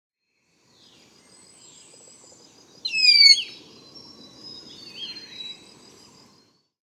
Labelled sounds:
Black-and-crimson Oriole (Oriolus cruentus)
- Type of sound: call
- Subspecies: malayanus
- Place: Fraser's Hill, Pahang, Malaysia
- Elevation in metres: 1200
- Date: 2019-09-15 16:00